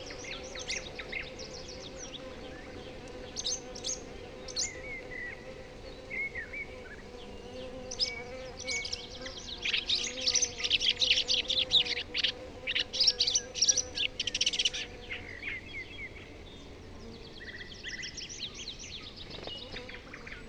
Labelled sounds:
Red-backed Shrike (Lanius collurio)
- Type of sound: song